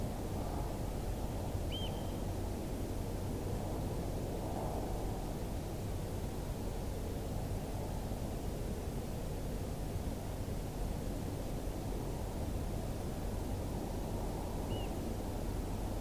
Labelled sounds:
Eurasian Oystercatcher (Haematopus ostralegus)
- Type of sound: nocturnal flight call
- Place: Roosendaal, Roosendaal, Noord-Brabant, Netherlands
- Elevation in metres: 10
- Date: 2020-05-02 00:00